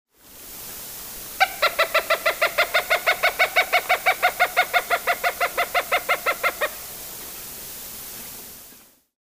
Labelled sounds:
Cooper's Hawk (Accipiter cooperii)
- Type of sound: flight call
- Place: Sycamore Canyon, Santa Cruz County, Arizona, United States
- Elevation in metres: 1200
- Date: 2017-12-25 17:14
- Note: it called late in the evening as it was flying down to the trees